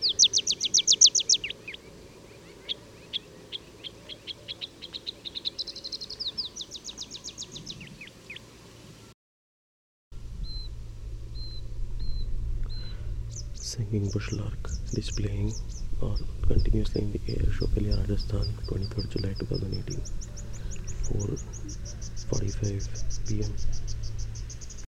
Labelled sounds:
Singing Bush Lark (Mirafra cantillans)